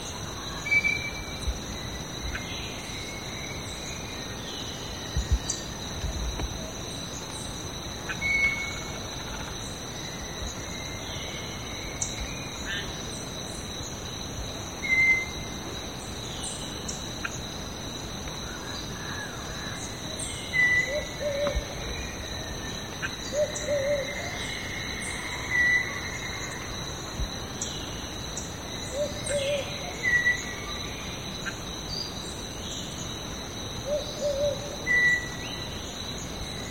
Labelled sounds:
Southern Nightingale-Wren (Microcerculus marginatus)
- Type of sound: Two songs